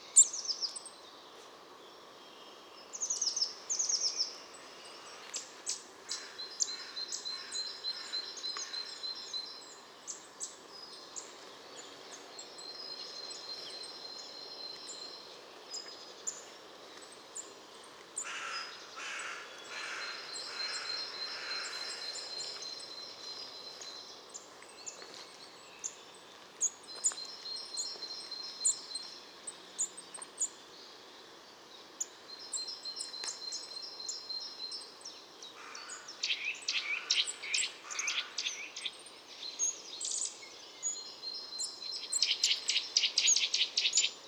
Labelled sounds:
Eurasian Nuthatch (Sitta europaea)